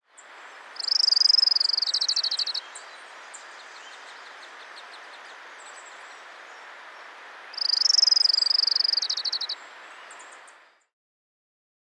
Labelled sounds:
Orange-crowned Warbler (Leiothlypis celata)
- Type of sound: song
- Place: Alberni-Clayoquot C (near Ucluelet), Alberni-Clayoquot Regional District, British Columbia, Canada
- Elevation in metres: 40
- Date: 2003-07-11 07:00
- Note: sea in background